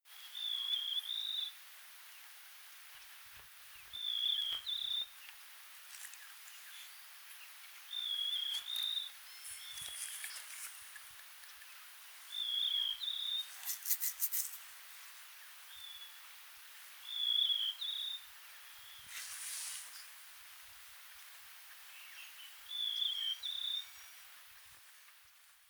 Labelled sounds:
Grey Tit-Flycatcher (Myioparus plumbeus)
- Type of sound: song
- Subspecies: plumbeus
- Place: Wassadou, Tambacounda, Senegal
- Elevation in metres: 10
- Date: 2018-02-24 09:00